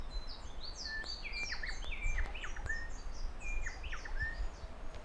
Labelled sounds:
Whiskered Wren (Pheugopedius mystacalis)
- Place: Villamaría, Caldas, Colombia
- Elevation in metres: 2500
- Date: 2021-01-30 07:00